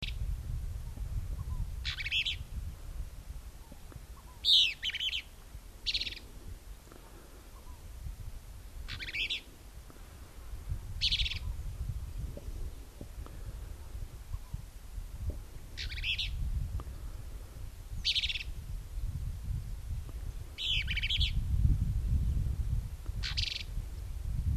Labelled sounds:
Plain-crested Elaenia (Elaenia cristata)
- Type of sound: dawn song
- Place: Rio Sono, Tocantins, Brazil
- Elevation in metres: 190
- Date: 2008-09-14 17:45